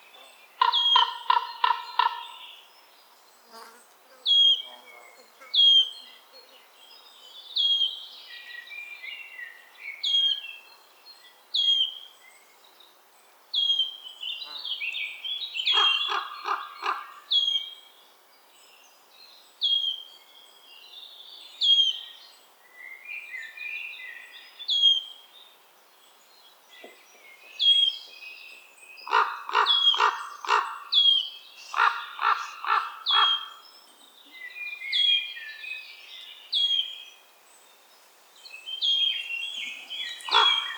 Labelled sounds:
Northern Raven (Corvus corax)
- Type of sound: song